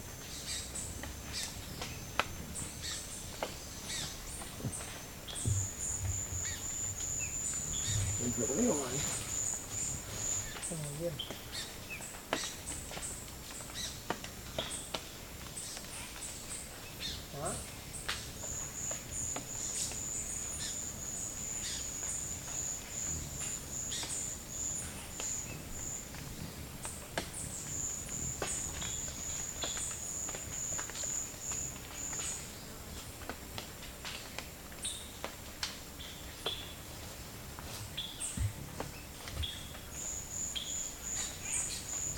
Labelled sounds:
Short-billed Honeycreeper (Cyanerpes nitidus)